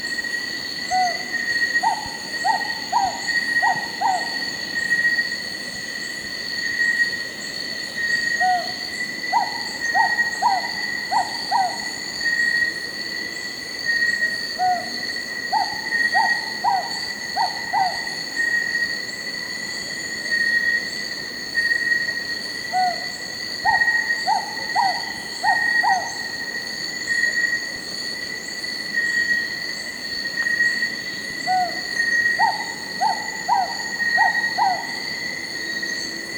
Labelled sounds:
Luzon Hawk-Owl (Ninox philippensis)
- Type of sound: song